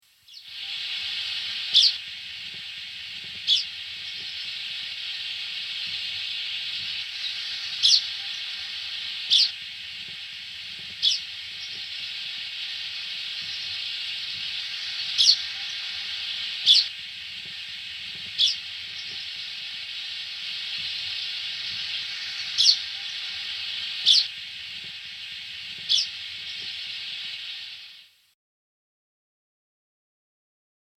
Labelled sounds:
Blyth's Pipit (Anthus godlewskii)
- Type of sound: call
- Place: Uda Walawe, Sri Lanka